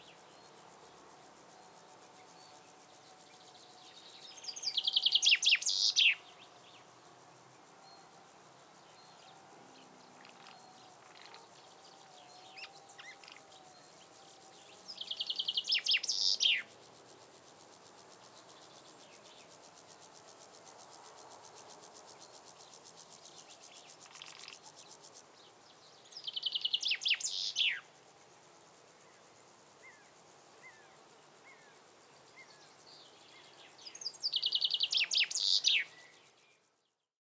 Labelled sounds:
Common Chaffinch (Fringilla coelebs)
- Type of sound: song